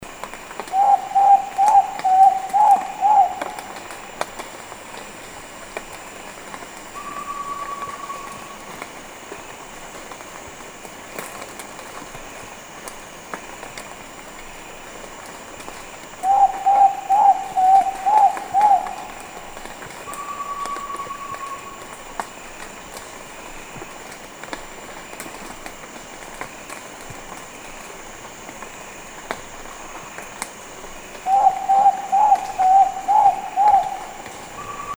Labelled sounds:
Snethlage's Antpitta (Hylopezus paraensis)
- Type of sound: canto
- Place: Acampamento do IFT - M1, Paragominas-PA, Pará, Brazil
- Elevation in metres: 159
- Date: 2017-04-09 07:55